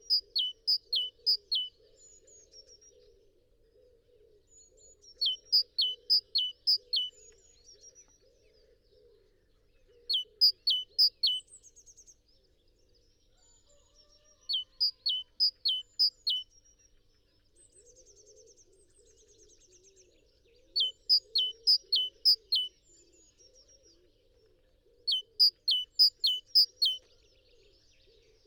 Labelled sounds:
Great Tit (Parus major)
- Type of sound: song